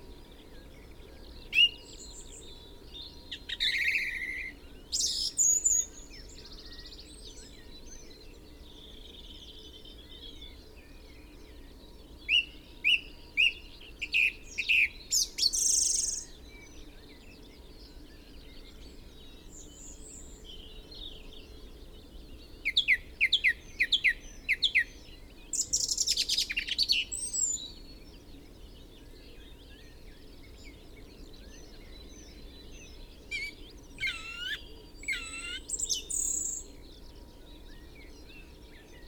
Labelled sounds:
Song Thrush (Turdus philomelos)
- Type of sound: song